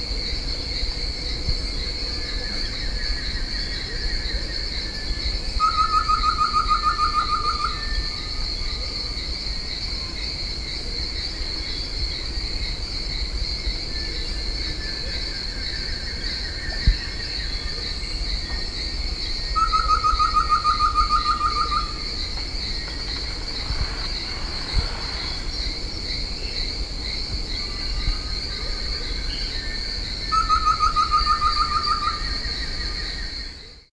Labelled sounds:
Amazonian Pygmy Owl (Glaucidium hardyi)
- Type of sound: song